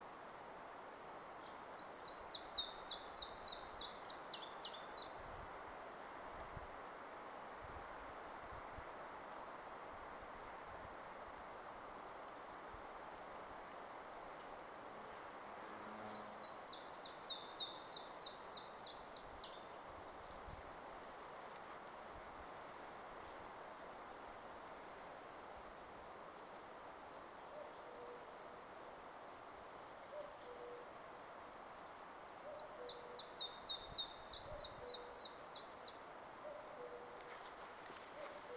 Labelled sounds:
Common Chiffchaff (Phylloscopus collybita)
- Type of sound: song
- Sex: male
- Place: Zvenigovsky District, Mari El Republic, Russian Federation
- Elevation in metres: 110
- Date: 2013-05-09 12:00